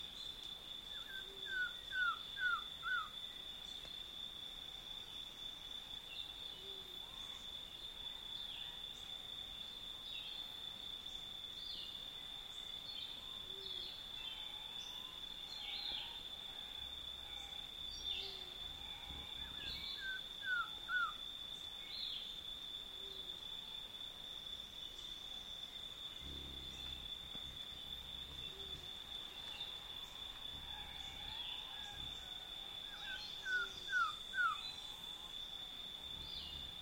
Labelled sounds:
Collared Trogon (Trogon collaris)
- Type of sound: song
- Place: Charala, Santander, Colombia
- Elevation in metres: 2100
- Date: 2019-08-13 06:40